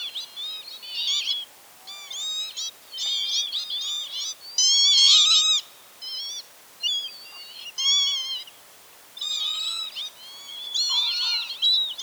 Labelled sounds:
Northern Lapwing (Vanellus vanellus)